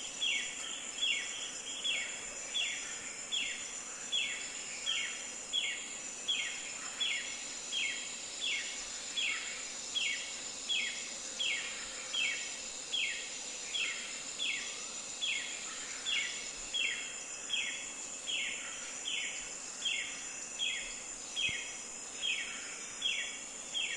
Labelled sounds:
Red-tailed Greenbul (Criniger calurus)
- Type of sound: call